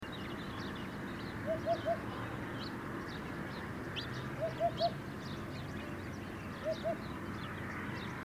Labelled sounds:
Eurasian Hoopoe (Upupa epops)
- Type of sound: song
- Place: Khatmat Milalah, Oman
- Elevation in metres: 50
- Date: 2010-01-26 09:00
- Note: Bird seen, best I have, rest is horribly ruined by a singing Collared Dove!